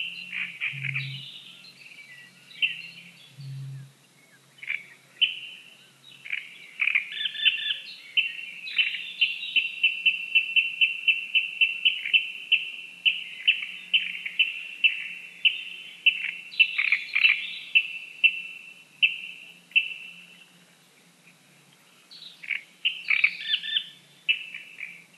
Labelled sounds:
Water Rail (Rallus aquaticus)
- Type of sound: song